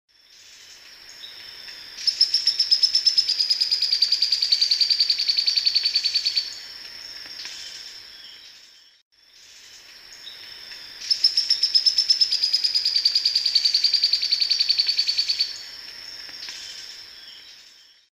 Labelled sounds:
Buff-fronted Foliage-gleaner (Dendroma rufa)
- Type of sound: song
- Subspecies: riveti
- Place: Esmeraldas: El Cristal Alto, Río Pachamama valley, Ecuador
- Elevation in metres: 1250